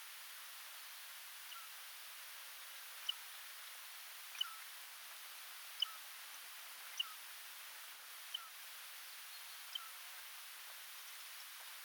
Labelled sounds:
Iberian Grey Shrike (Lanius meridionalis)